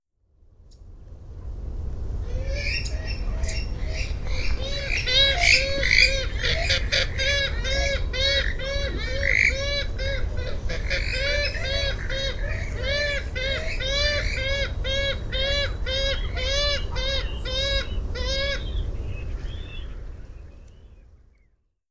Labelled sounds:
Western Swamphen (Porphyrio porphyrio)
- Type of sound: call
- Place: Estany d'Ivars-Vilasana, El Pla d'Urgell, Catalunya, Spain
- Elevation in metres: 240
- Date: 2020-01-18 9:44